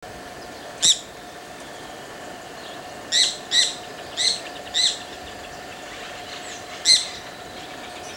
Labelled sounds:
Great Kiskadee (Pitangus sulphuratus)
- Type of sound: call
- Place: Estância Santa Maria - Jaguarão, Rio Grande do Sul, Brazil
- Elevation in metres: 25
- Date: 2006-04-22 08:02